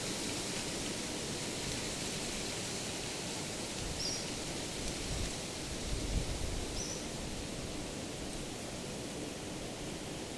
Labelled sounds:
Eurasian Coot (Fulica atra)
- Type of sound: nocturnal flight call
- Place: Moeskroen, Henegouwen, Waals Gewest, Belgium
- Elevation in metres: 30
- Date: 2020-06-04 00:41